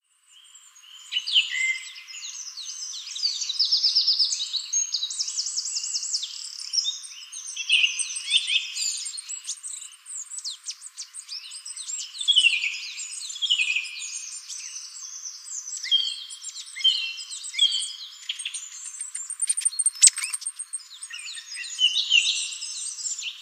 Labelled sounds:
Song Thrush (Turdus philomelos)
- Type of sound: song, subsong
- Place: Germany Riesewohld, Ditrhmarschen, Schleswig-Holstein, Germany
- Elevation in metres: 50
- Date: 2008-03-27 09:15